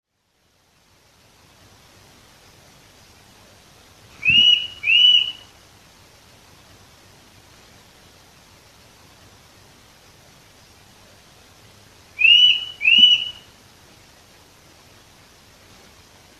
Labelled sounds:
Eurasian Nuthatch (Sitta europaea)
- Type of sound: alarm call, song
- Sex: male
- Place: Belchovi nivi, Strelcha, Pazardzhik Province, Bulgaria
- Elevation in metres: 650
- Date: 2016-02-25 14:50